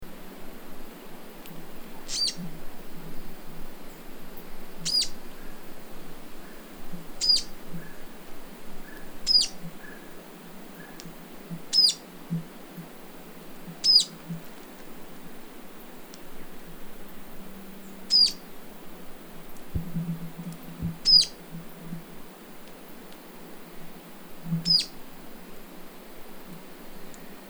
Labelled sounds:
Rufous-tailed Antbird (Drymophila genei)
- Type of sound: call
- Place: Serra do Lopo, Extrema, Minas Gerais State, Brazil
- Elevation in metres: 1600
- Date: 2013-03-29 09:00